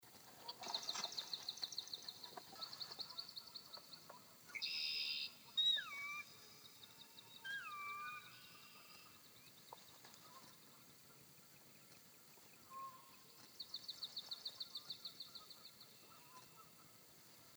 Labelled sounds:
Sora (Porzana carolina)
- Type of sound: call
- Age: adult
- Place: Watts Flats WMA, Harmony (near Ashville), Chautauqua County, New York, United States
- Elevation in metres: 440
- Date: 2020-04-20 07:30
- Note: Perweep call. Normalized to -3db. High Pass filter at 250hz & Noise Reduction. Background Species: Red-winged Blackbird, Swamp Sparrow, Canada Goose